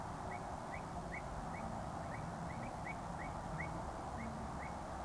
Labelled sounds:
Pied Avocet (Recurvirostra avosetta)
- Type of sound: nocturnal flight call
- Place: Arrondissement de Lisieux (near Petiville), Calvados, Normandie, France
- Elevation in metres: 20
- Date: 2023-04-19 23:00
- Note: 2 khz